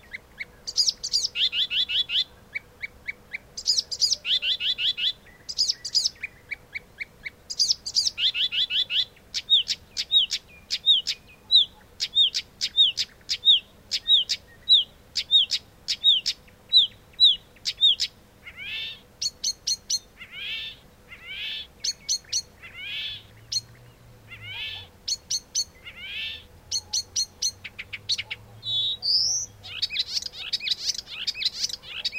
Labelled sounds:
Blyth's Reed Warbler (Acrocephalus dumetorum)
- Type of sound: song